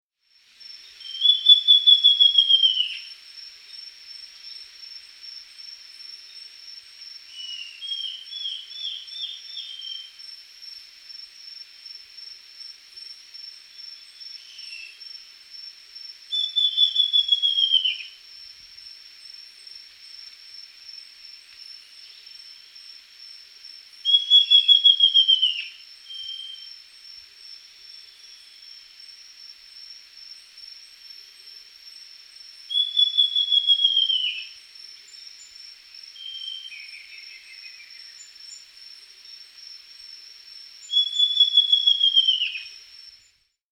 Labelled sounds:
Southern Chestnut-tailed Antbird (Sciaphylax hemimelaena)
- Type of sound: song
- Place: Reserva Natural Palmarí, Río Javarí, Amazonas, Brazil
- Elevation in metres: 50
- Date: 2010-08-05 5:30